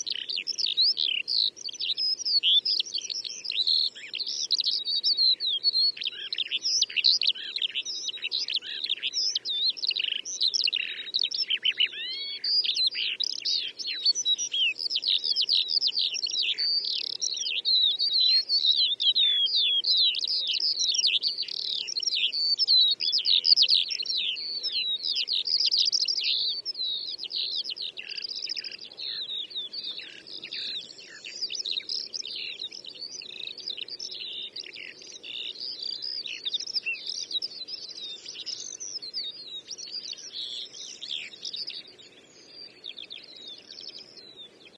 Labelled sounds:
Eurasian Skylark (Alauda arvensis)
- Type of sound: song